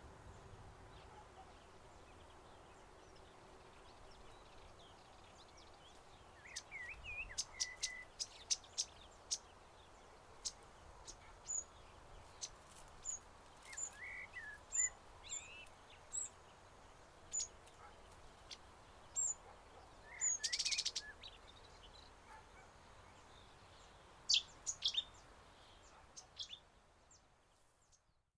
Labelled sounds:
Cetti's Warbler (Cettia cetti)